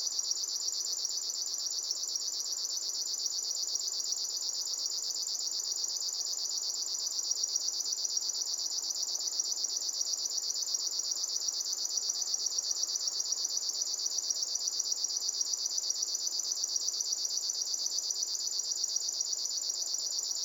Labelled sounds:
River Warbler (Locustella fluviatilis)
- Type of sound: song